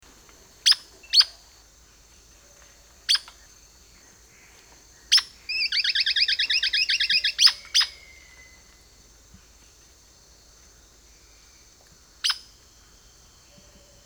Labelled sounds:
Black-tailed Leaftosser (Sclerurus caudacutus)
- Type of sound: call, song
- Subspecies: brunneus
- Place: Yasuní Research Station, Parque Nacional Yasuní, Orellana, Ecuador
- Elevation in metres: 250
- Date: 2010-08-22 10:00
- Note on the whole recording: agitated song and calls, in response to playback